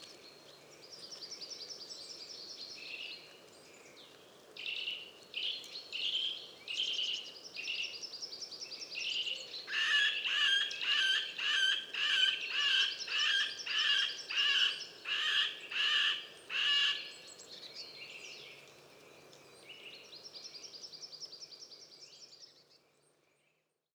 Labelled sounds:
Middle Spotted Woodpecker (Dendrocoptes medius)
- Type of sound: call